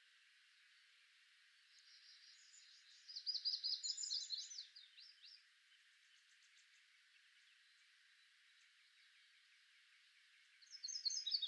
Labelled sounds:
American Yellow Warbler (Setophaga aestiva)